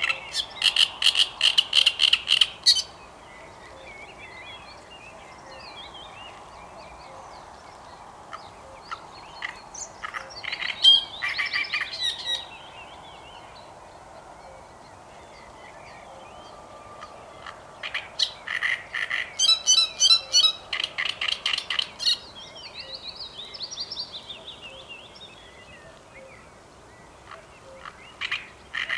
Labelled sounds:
Great Reed Warbler (Acrocephalus arundinaceus)
- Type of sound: song